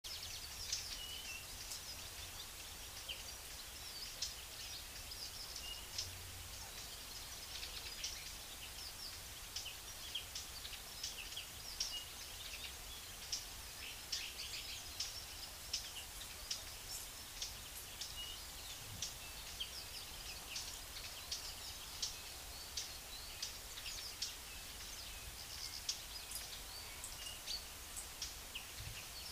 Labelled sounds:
Eurasian Blackcap (Sylvia atricapilla)
- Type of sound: call
- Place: arroyo algarbe, hinojos, huelva, andalucía, Spain
- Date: 2016-01-14